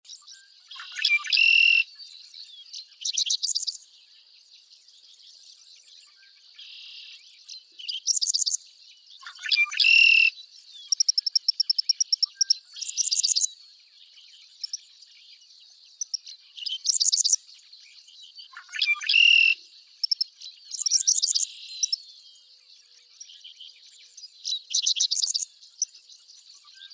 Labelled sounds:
Red-winged Blackbird (Agelaius phoeniceus)
- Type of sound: song
- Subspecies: phoeniceus
- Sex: male
- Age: adult
- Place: Tallgrass Prairie Preserve, Pawhuska, Oklahoma, United States
- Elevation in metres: 300
- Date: 2023-05-08 06:12
- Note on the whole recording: singing from a 1 m stalk in the prairie